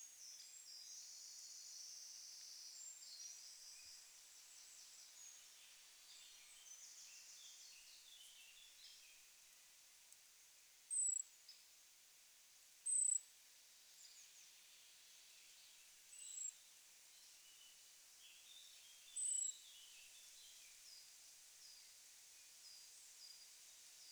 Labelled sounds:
Eurasian Treecreeper (Certhia familiaris)
- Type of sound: call